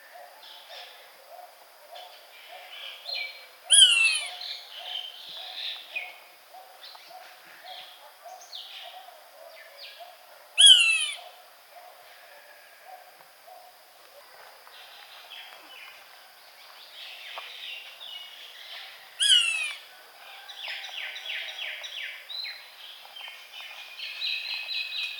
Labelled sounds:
Lesser Yellownape (Picus chlorolophus)
- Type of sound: call